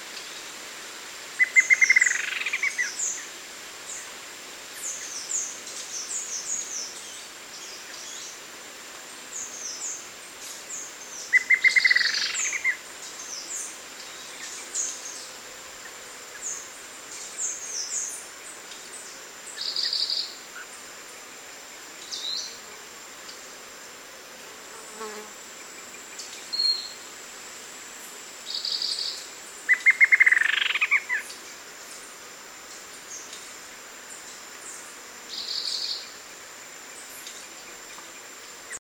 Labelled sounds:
Rufous-bellied Euphonia (Euphonia rufiventris)
- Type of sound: song